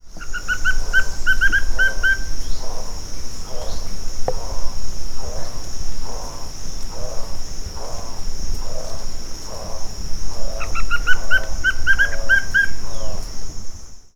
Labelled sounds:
Wing-barred Piprites (Piprites chloris)
- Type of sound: song
- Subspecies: chloris
- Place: General Manuel Belgrano, Misiónes, Argentina
- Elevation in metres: 240
- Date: 2016-04-09 10:00
- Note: Cercano a una picada, en borde de selva, a media altura. Surucua Reserva & Ecolodge